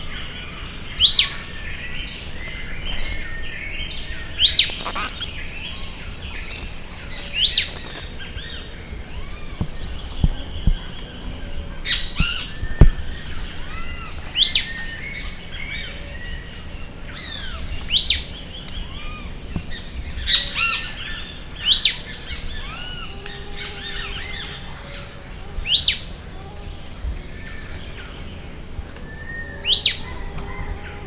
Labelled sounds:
Fuscous Flycatcher (Cnemotriccus fuscatus)
- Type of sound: call
- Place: São Sebastião do Uatumã, Amazonas, Brazil
- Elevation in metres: 10
- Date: 2016-07-05 07:00